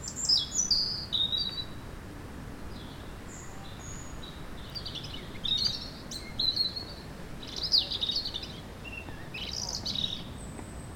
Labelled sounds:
European Robin (Erithacus rubecula)
- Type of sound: song